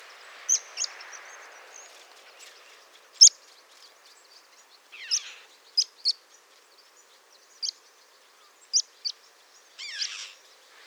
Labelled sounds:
Meadow Pipit (Anthus pratensis)
- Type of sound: flight call
- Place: Ouessant, Finistère, Bretagne, France
- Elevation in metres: 30
- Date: 2020-08-18 08:00